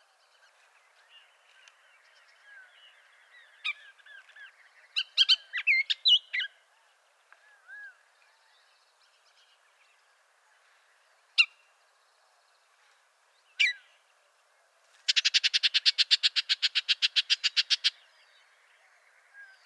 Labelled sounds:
Bullock's Oriole (Icterus bullockii)
- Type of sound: dawn calling